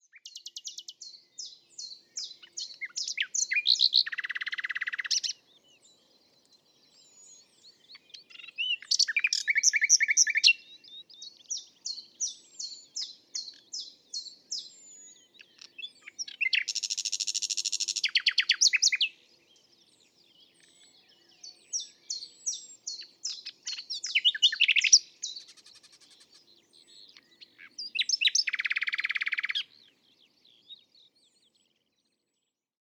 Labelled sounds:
Common Nightingale (Luscinia megarhynchos)
- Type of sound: song
- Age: adult
- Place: Arrondissement de Parthenay (near Saurais), Deux-Sèvres, Nouvelle-Aquitaine, France
- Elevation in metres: 190
- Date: 2024-04-11 08:02